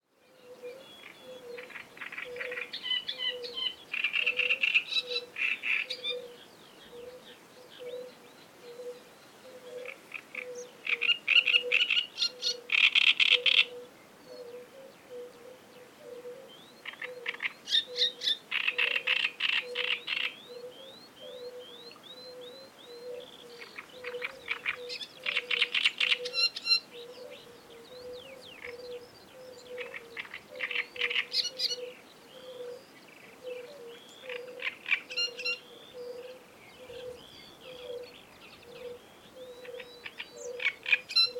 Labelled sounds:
Great Reed Warbler (Acrocephalus arundinaceus)
- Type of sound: song
- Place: Biebrzański NP, Gmina Jaświły, Mońki County, Podlaskie Voivodeship, Poland
- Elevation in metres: 110
- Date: 2022-06-05 14:40